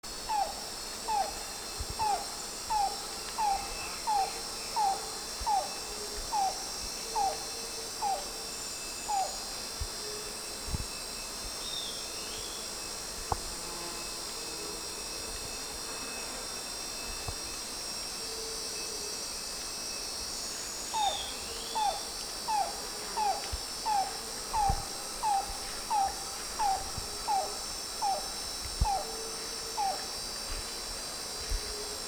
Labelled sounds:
Yellow-billed Cuckoo (Coccyzus americanus)
- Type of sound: song
- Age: adult
- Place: Poço Preto trail, Iguaçu NP, Parana state, Brazil
- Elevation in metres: 220
- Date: 2021-11-04 10:21